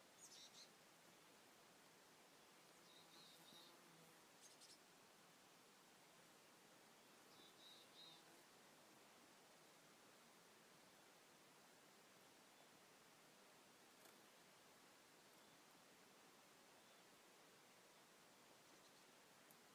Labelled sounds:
Mountain Chickadee (Poecile gambeli)